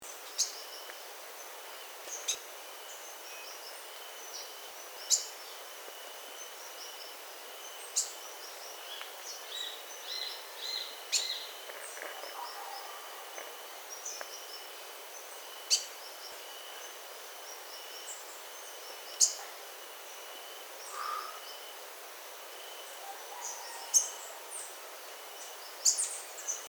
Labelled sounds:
Metallic-green Tanager (Tangara labradorides)
- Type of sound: call
- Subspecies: labradorides
- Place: El 18, Valle del Cauca, Colombia
- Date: 2008-07-17 10:00